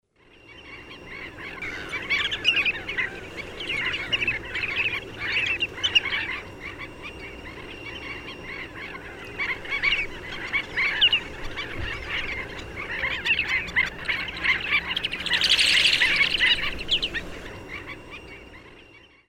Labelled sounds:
Short-billed Dowitcher (Limnodromus griseus)
- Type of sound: call
- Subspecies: sspp
- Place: Guayas: "Ecuasal", near Salinas, Santa Elena Peninsula, Ecuador
- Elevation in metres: 10